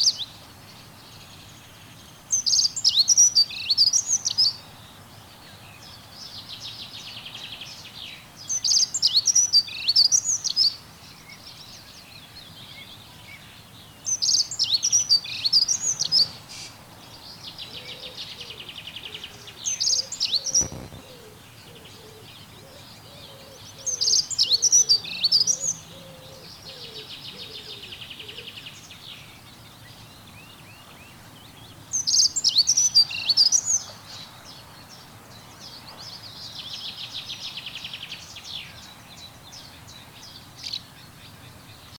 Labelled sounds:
Dunnock (Prunella modularis)
- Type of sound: song